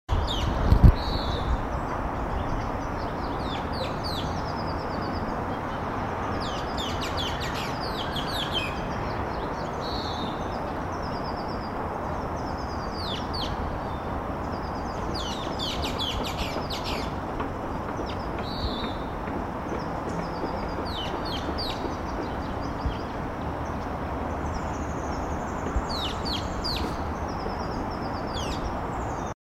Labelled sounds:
Social Flycatcher (Myiozetetes similis)
- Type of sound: call, song
- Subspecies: hesperis
- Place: Parque Los Colomos, Guadalajara, Jalisco, Mexico
- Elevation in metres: 1600
- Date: 2015-07-25 09:30